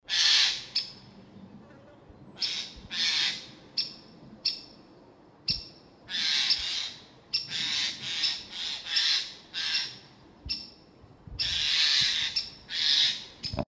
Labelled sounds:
Eurasian Jay (Garrulus glandarius)
- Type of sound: alarm call, call
- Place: Gmina Pszczyna (near Pszczyna), pszczyński, śląskie, Poland
- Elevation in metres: 260
- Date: 2017-07-10 07:00